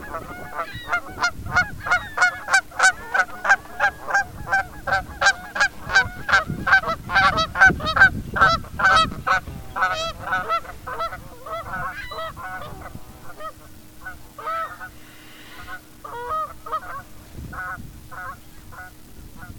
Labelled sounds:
Canada Goose (Branta canadensis)
- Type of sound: call
- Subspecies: maxima
- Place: Michigan, Pte. Mouillee SGA, United States
- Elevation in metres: 175
- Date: 2007-03-06
- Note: Pair 'duetting'